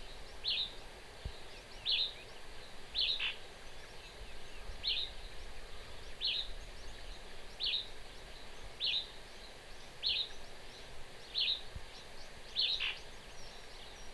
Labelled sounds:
Sierran Elaenia (Elaenia pallatangae)
- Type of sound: dawn song